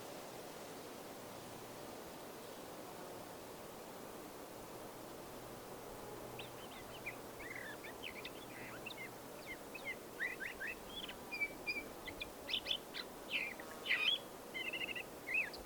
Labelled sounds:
Crissal Thrasher (Toxostoma crissale)
- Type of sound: song